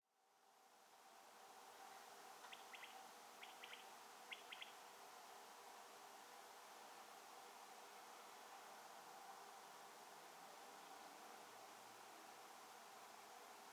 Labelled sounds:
Common Quail (Coturnix coturnix)
- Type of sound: nocturnal flight call
- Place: Panazol, Haute-Vienne, Nouvelle-Aquitaine, France
- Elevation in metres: 300
- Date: 2020-06-30 00:59